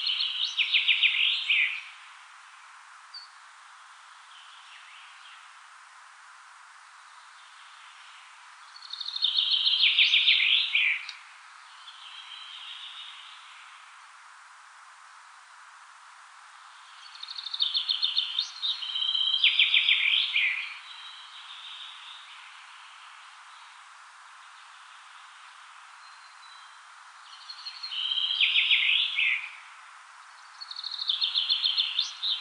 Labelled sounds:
Common Chaffinch (Fringilla coelebs)
- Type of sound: song